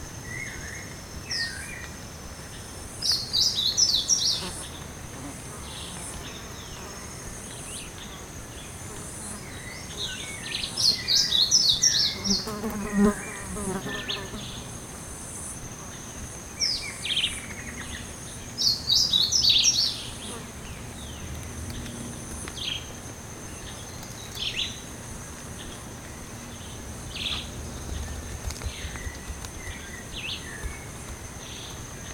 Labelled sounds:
Blackish-blue Seedeater (Amaurospiza moesta)
- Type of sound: song